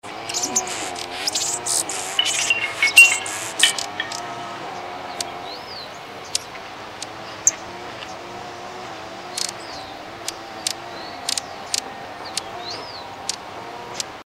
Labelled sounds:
Lesser Violetear (Colibri cyanotus)
- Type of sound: song
- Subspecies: cabanidis
- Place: Sevegre Lodge, San Gerardo de Dota, Costa Rica
- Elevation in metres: 1500
- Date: 2012-06-30
- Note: someone hitting the windchime at the dining hall in the background